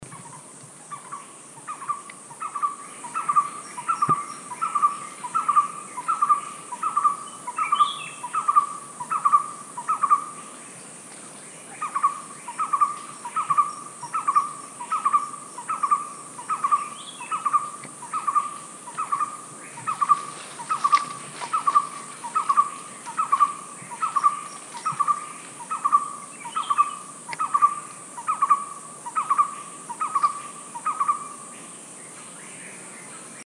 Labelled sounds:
Moustached Barbet (Psilopogon incognitus)
- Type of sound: song
- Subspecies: eurous
- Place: Bokor National Park, Kampot Province, Cambodia
- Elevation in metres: 950
- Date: 2013-03-02 09:50